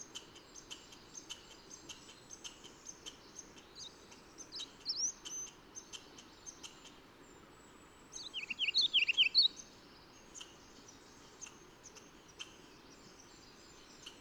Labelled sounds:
Ruby-crowned Kinglet (Corthylio calendula)
- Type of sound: song